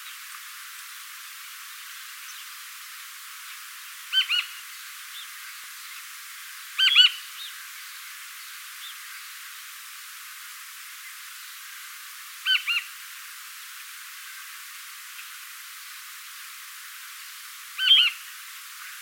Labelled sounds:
Eurasian Golden Oriole (Oriolus oriolus)
- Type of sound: call